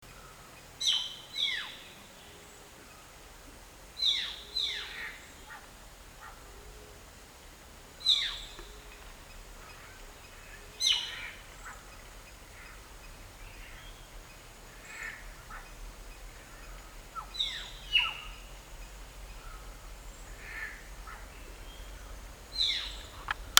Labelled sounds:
Sri Lanka Hill Myna (Gracula ptilogenys)
- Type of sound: call
- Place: Sinharaja Forest Reserve, Sri Lanka
- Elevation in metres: 650
- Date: 2014-01-14 14:30